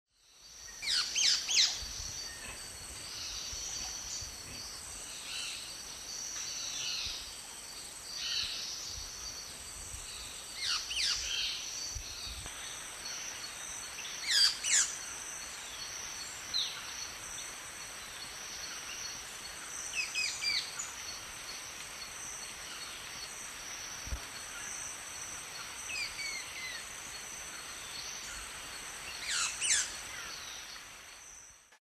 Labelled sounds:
Carmiol's Tanager (Chlorothraupis carmioli)
- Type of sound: call
- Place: Romerón, Nicaragua
- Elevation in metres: 0